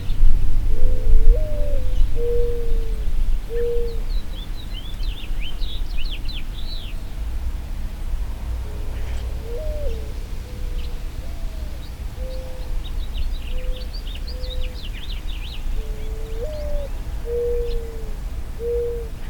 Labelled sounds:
Mourning Dove (Zenaida macroura)
- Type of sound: song
- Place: Michigan, St. Clair County, United States
- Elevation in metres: 250
- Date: 2008-05-29